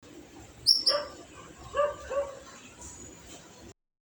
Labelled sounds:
Tropical Kingbird (Tyrannus melancholicus)
- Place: Los Esteros (near Manta), Manta, Manabí, Ecuador
- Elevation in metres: 20
- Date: 2022-07-21 12:06